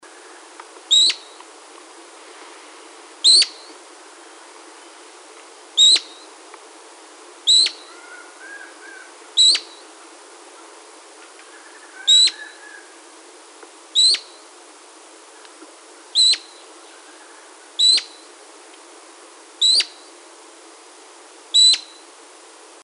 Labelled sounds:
Ochre-cheeked Spinetail (Synallaxis scutata)
- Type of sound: Call
- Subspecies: scutata
- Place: Lençóis, BA. Estrada da Usina Velha, Brazil
- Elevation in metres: 400
- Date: 1999-05-08 06:55
- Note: Secondary forest. This is Call A in our DVD-ROM 'Birds of Brazil'